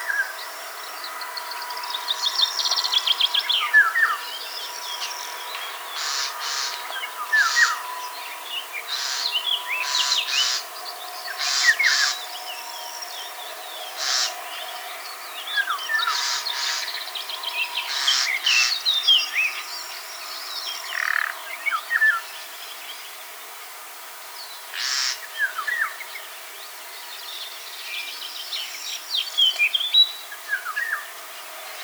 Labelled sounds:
Eurasian Golden Oriole (Oriolus oriolus)
- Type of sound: song